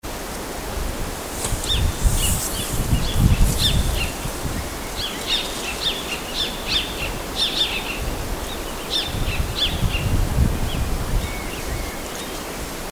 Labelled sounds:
Crested Treeswift (Hemiprocne coronata)
- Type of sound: song
- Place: Jim Corbett National Park, Uttarkhand, India
- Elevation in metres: 600
- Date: 2011-03-04
- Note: Several birds singing next to a river opening in the forest